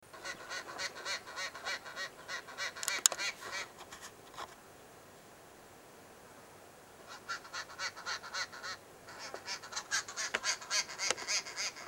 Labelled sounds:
Bare-cheeked Babbler (Turdoides gymnogenys)
- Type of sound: call
- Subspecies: kaokensis
- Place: Omusati, Namibia
- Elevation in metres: 800
- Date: 2007-01-17 19:00
- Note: Single bird calling as it moved around in a tree